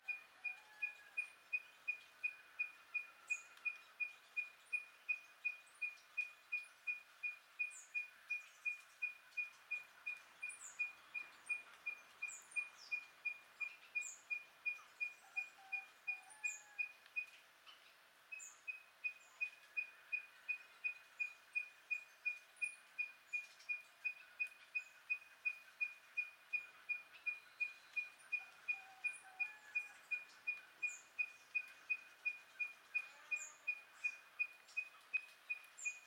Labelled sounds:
West African Wattle-eye (Platysteira hormophora)
- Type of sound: song
- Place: Libassa Ecolodge, Margibi, Liberia
- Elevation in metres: 10
- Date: 2015-06-14 10:00
- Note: High-pitched background calls may be Blue-billed Malimbe